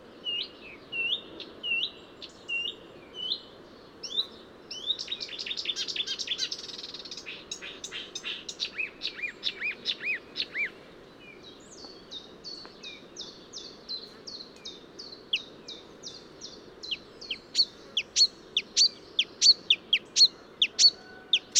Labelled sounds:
Marsh Warbler (Acrocephalus palustris)
- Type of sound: song